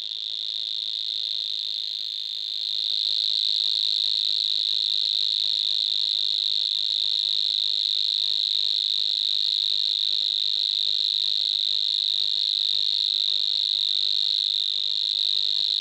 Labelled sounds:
Savi's Warbler (Locustella luscinioides)
- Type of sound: song